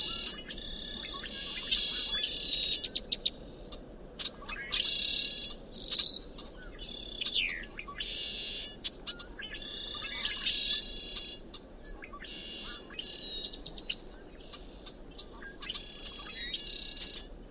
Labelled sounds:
Red-winged Blackbird (Agelaius phoeniceus)
- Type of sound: song
- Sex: male
- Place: Minatitlan, refineria de SAnta Alejandrina, Veracruz, Mexico
- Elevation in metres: 40
- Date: 2016-06-03 11:00
- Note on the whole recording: wildtronics mono amplified DR05 a group of 10 males singing in severals willows trees